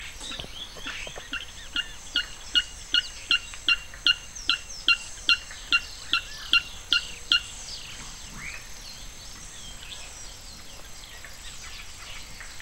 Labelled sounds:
Paint-billed Crake (Neocrex erythrops)
- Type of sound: song
- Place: Tucupita area, Delta Amac, Venezuela
- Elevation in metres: 20
- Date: 2003-08-02 17:00
- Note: ID certainty 100%. (Archiv. tape 175 side A track 27 seq. B)